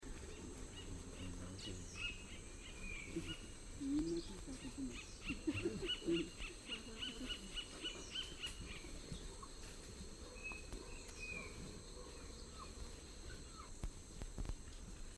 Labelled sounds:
Roadside Hawk (Rupornis magnirostris)
- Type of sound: song
- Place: El canon del Rio Claro, Antioquia, Colombia
- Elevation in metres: 300
- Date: 2012-09-07 07:24